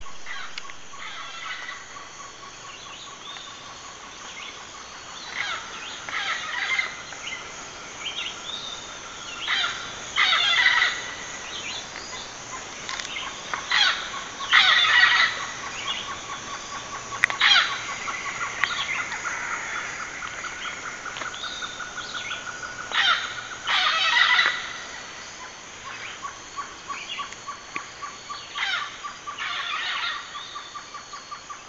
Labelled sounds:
Yellow-crowned Amazon (Amazona ochrocephala)
- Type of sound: flight call
- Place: Puerto Ajacucho, Venezuela
- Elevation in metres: 250
- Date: 2011-03-24